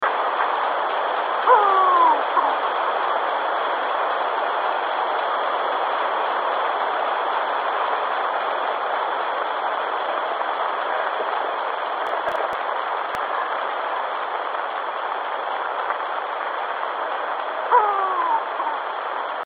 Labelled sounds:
Red-capped Coua (Coua ruficeps)
- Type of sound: call
- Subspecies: ruficeps
- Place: Ampijoroa Station, Ankarafonsika NP, Mahajanga Prov., Madagascar
- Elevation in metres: 120
- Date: 2010-11-22 16:22